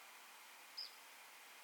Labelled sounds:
Eurasian Skylark (Alauda arvensis)
- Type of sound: nocturnal flight call
- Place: Coulaines, Sarthe, Pays de la Loire, France
- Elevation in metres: 50
- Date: 2021-10-28 03:30